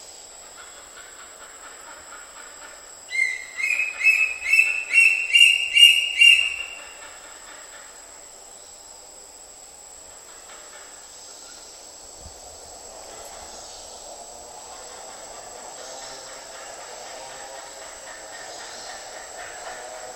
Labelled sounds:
Moluccan Goshawk (Accipiter henicogrammus)
- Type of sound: song
- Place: Weda, Central Halmahera, North Maluku, Indonesia
- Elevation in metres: 80
- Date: 2014-09-22 15:30